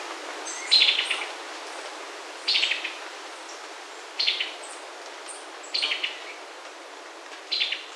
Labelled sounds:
Summer Tanager (Piranga rubra)
- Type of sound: call
- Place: Cabañas San Isidro, Cosanga, Quijos, Napo, Ecuador
- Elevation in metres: 2100
- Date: 2002-11-21 00:00